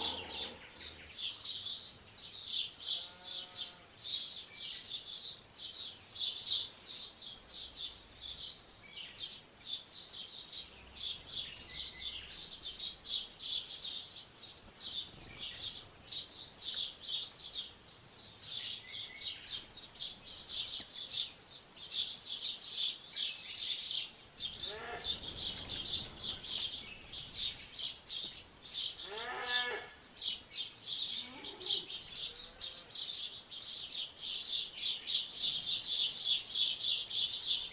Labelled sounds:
House Sparrow (Passer domesticus)